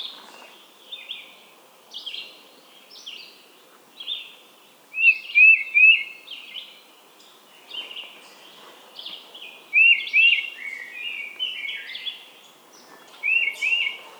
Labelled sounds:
Tufted Titmouse (Baeolophus bicolor)
- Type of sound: song